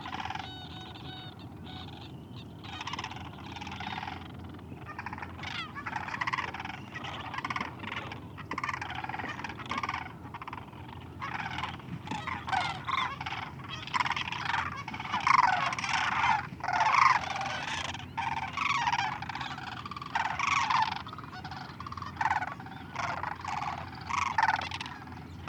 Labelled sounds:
Sandhill Crane (Antigone canadensis)
- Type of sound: call